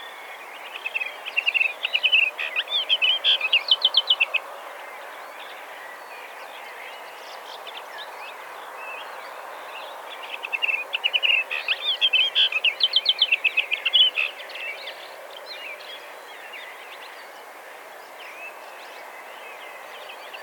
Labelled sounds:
Booted Warbler (Iduna caligata)
- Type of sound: song